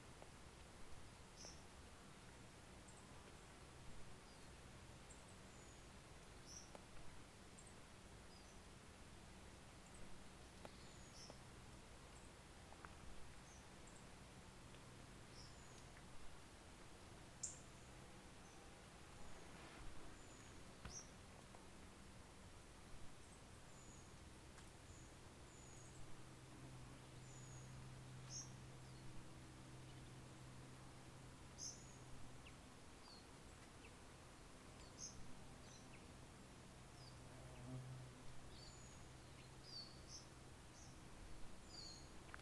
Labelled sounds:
Song Thrush (Turdus philomelos)
- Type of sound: call